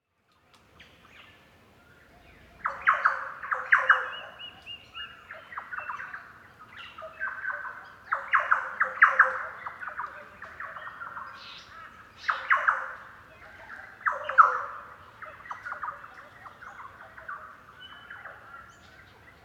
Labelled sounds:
Green Oriole (Oriolus flavocinctus)
- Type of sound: song
- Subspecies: flavotinctus
- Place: Coen River, Oyala Thumotang National Park, Queensland, Australia
- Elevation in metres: 80
- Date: 2018-08-30 08:00